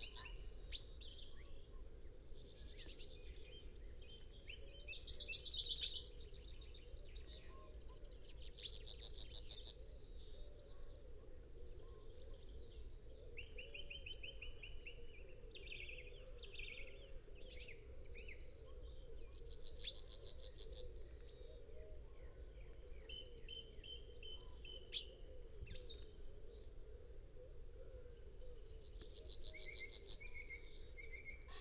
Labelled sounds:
Yellowhammer (Emberiza citrinella)
- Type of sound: song